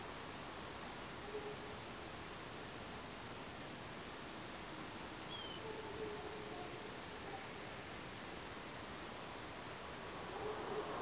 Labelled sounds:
European Golden Plover (Pluvialis apricaria)
- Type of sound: nocturnal flight call
- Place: Presly, Cher, Centre-Val de Loire, France
- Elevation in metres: 200
- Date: 2020-10-30 21:00
- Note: Hello, Some ideas ?